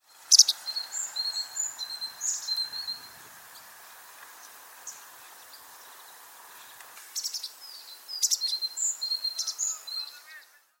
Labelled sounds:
White Wagtail (Motacilla alba)
- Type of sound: call, flight call
- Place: Estuário do Âncora, Caminha, Viana do Castelo, Portugal
- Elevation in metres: 0
- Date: 2022-09-03 11:09